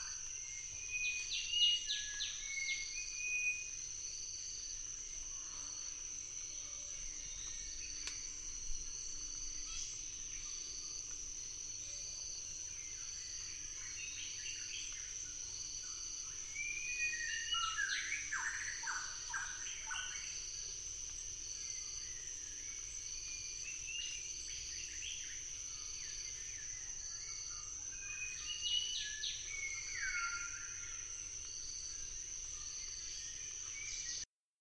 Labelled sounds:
Sooty-capped Babbler (Malacopteron affine)
- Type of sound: song